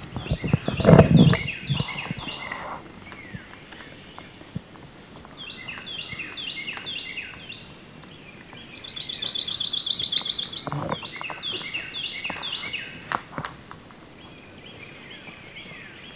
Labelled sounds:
Pine Warbler (Setophaga pinus)
- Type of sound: song